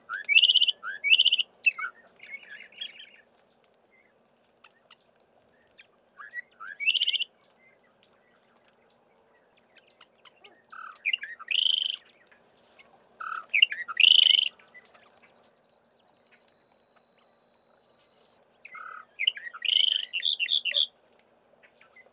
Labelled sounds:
Lesser Swamp Warbler (Acrocephalus gracilirostris)
- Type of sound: call, song
- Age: adult
- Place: Makana Local Municipality (near Grahamstown), Western District, Eastern Cape, South Africa
- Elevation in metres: 550
- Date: 2021-04-16 09:00
- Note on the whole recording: Bird singing from a thick clump on reeds in the beginning of this sound clip and then there appears to be a bit of a territorial dispute about a third on the way into the clip and from halfway, the bird sings softly, kind of like a subsong for the rest of the clip